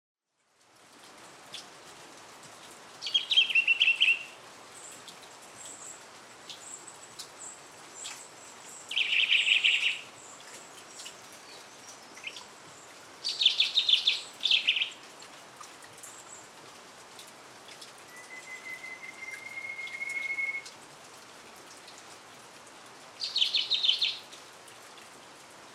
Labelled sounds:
Slaty Robin (Peneothello cyanus)
- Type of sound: song
- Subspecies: atricapilla
- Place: Bilbilokabip, Ok Tedi headwaters, Western Province, Papua New Guinea
- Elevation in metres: 1800
- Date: 2013-02-23 08:15
- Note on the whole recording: Two call types. Two birds seen